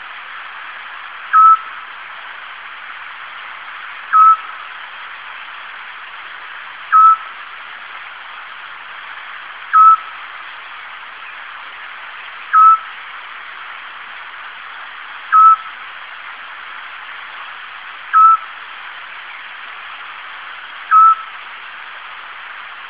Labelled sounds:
Eurasian Scops Owl (Otus scops)
- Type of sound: song